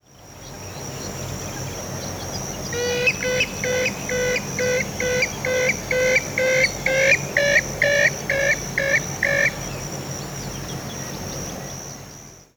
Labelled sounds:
Western Swamphen (Porphyrio porphyrio)
- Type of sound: call
- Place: Marjal dels Moros (Sagunt), Valencia, Comunidad Valenciana, Spain
- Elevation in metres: 0
- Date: 2020-07-07 07:42
- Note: Grabado en un carrizal denso sobre lámina de agua